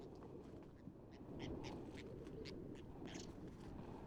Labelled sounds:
Red-tailed Wheatear (Oenanthe chrysopygia)
- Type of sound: call
- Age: adult
- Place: Jebel Towki - southern Wadi, Saudi Arabia
- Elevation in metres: 10
- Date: 2022-12-07 08:00
- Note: being chased by a White-crowned Wheatear